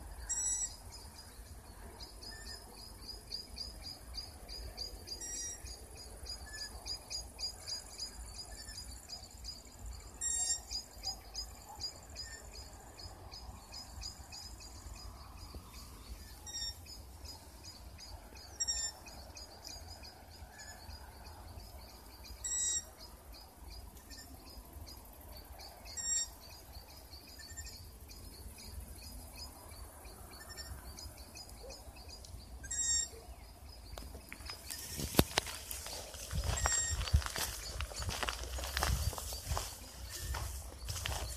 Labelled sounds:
Long-eared Owl (Asio otus)
- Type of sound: call
- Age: juvenile
- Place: Cáceres, Cáceres, Extremadura, Spain
- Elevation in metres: 440
- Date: 2017-05-24 22:00